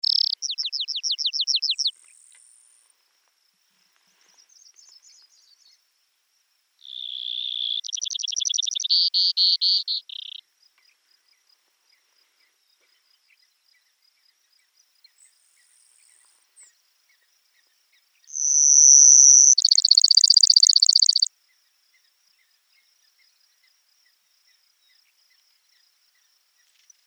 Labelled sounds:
Brewer's Sparrow (Spizella breweri)
- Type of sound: song
- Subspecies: breweri
- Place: Grasslands National Park of Canada (near Val Marie), Division No. 4, Saskatchewan, Canada
- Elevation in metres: 800
- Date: 2014-06-07 09:02